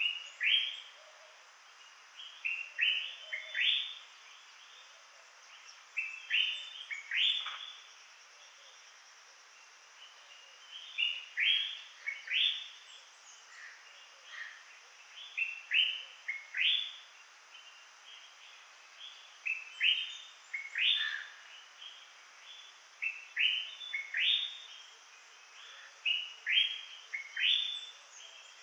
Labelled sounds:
Common Bulbul (Pycnonotus barbatus)
- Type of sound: song